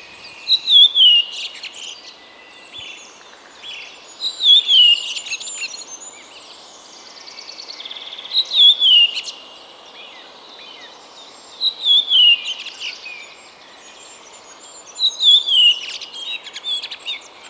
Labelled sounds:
Redwing (Turdus iliacus)
- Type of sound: song